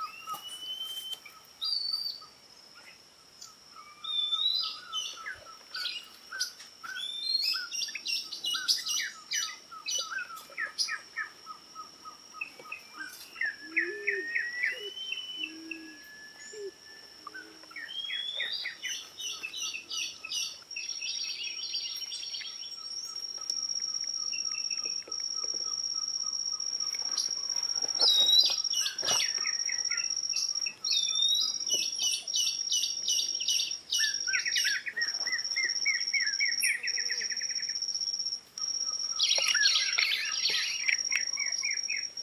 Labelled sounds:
Rusty-margined Flycatcher (Myiozetetes cayanensis)
- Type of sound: song